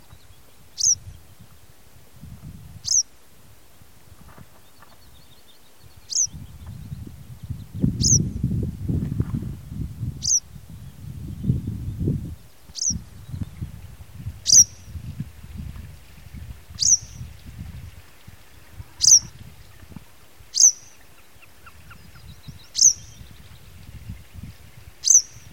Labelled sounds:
Western Yellow Wagtail (Motacilla flava)
- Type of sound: call
- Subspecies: plexa
- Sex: male
- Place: Km143 N, Labitnangi, Priuralsky District, Yamalo-Nenets Autonomous Okrug, Russian Federation
- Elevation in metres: 60
- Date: 2015-06-10 11:30